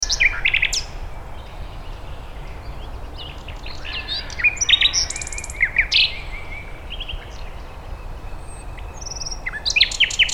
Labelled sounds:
Common Nightingale (Luscinia megarhynchos)
- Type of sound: song
- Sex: male
- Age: adult
- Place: Layrac-sur-Tarn, Haute-Garonne, Occitanie, France
- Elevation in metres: 100
- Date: 2021-04-20 07:30